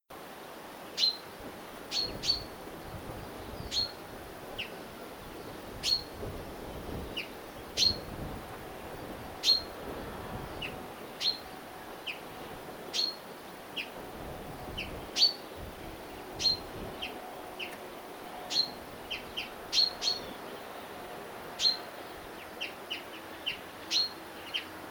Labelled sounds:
Common Chaffinch (Fringilla coelebs)
- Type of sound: call
- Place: Saint-Rambert-d'Albon, Drôme, Auvergne-Rhône-Alpes, France
- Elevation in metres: 160
- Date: 2020-03-22 09:30